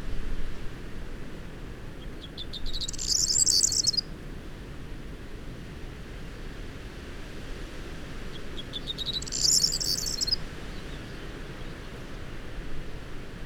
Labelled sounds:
Corn Bunting (Emberiza calandra)
- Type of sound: song